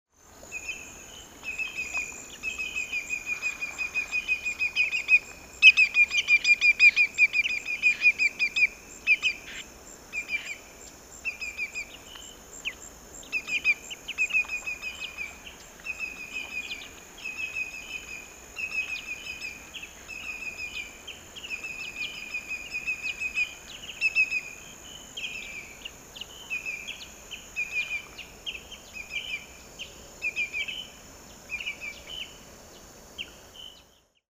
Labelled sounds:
Greater Yellowlegs (Tringa melanoleuca)
- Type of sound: call
- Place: Salt Lake WMA, Mims, Brevard County, Florida, United States
- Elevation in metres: 0
- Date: 2017-12-07 09:01
- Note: flying over marsh